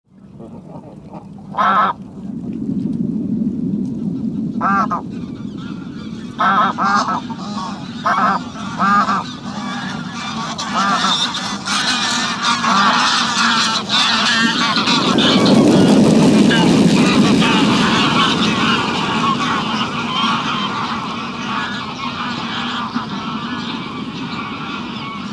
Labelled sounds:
Greylag Goose (Anser anser)
- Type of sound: call, flight call
- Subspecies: anser
- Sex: female, male
- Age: adult
- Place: Gmina Somianka (near Somianka-Parcele), Powiat wyszkowski, Mazowieckie, Poland
- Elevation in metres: 100
- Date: 2021-01-24 11:00
- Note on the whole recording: Two flocks taking of in 0:03.16 and 0:15.00 of some hundreds (~800) goosess resting and feeding